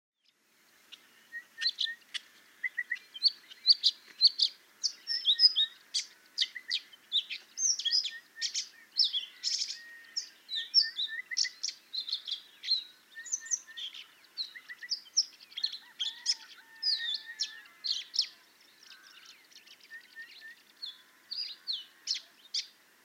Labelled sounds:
Karoo Scrub Robin (Cercotrichas coryphoeus)
- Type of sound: song
- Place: South of Lambert's Bay, Western Cape, South Africa
- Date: 2017-09-24 08:00